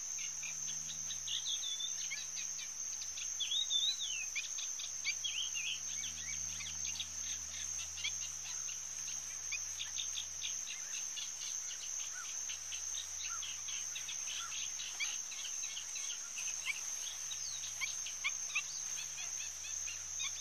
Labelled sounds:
Eurasian Reed Warbler (Acrocephalus scirpaceus)